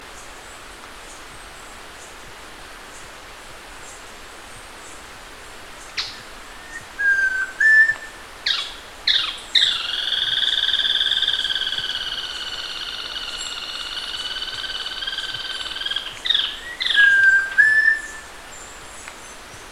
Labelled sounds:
Ash-colored Tapaculo (Myornis senilis)
- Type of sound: call, song
- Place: Huacamayos ridge, Napo, Ecuador
- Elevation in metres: 2000
- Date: 2006-02-13 11:00
- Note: ID certainty 100%. (Archiv. tape 191 side B track 12 seq. A)